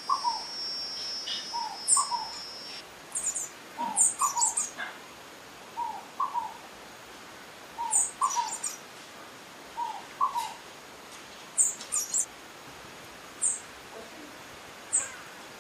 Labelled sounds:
Blue Dacnis (Dacnis cayana)